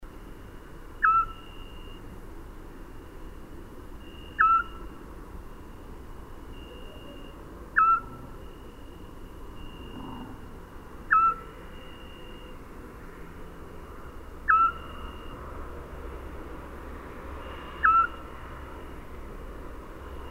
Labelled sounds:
Eurasian Scops Owl (Otus scops)
- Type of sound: song
- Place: Rende (CS), Italy
- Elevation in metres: 316
- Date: 2012-07-17 00:29